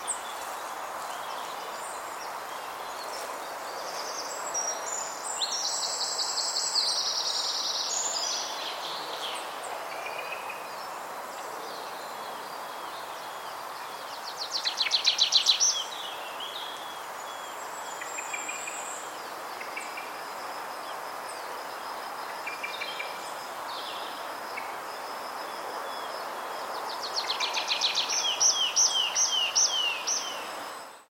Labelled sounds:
Tree Pipit (Anthus trivialis)
- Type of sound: song